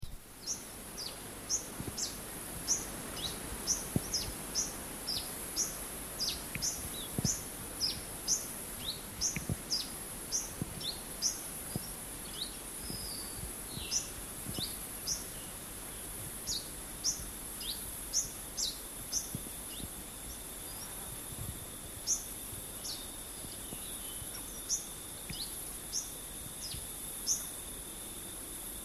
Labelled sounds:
White-tailed Crested Flycatcher (Elminia albonotata)
- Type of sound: call
- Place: Ndundulu, Udzungwa Mts, Iringa Region, Tanzania